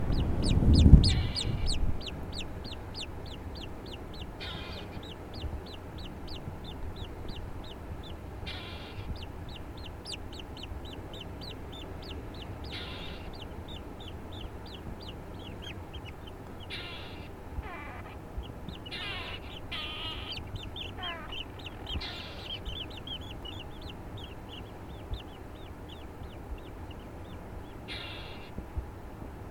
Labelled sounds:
European Storm Petrel (Hydrobates pelagicus)
- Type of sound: call
- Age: juvenile
- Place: Arrondissement de Brest (near Le Conquet), Finistere, Brittany, France
- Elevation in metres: 0
- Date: 2022-08-05 00:18